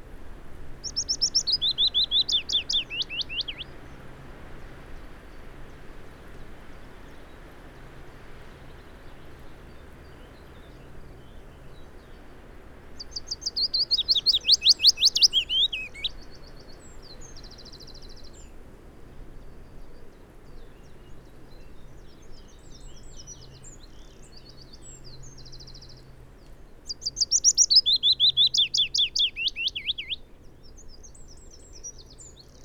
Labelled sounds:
Willow Warbler (Phylloscopus trochilus)
- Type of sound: song